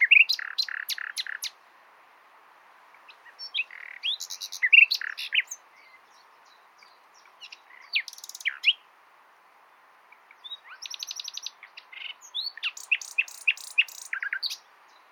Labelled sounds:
Common Nightingale (Luscinia megarhynchos)
- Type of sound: song